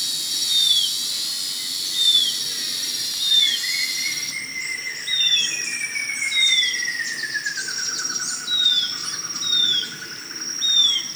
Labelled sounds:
Unicolored Antwren (Myrmotherula unicolor)
- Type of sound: song